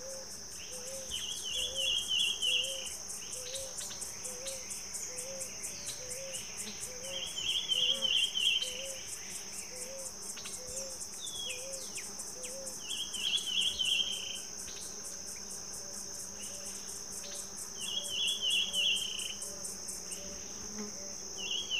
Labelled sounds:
Ashy-headed Greenlet (Hylophilus pectoralis)
- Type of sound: song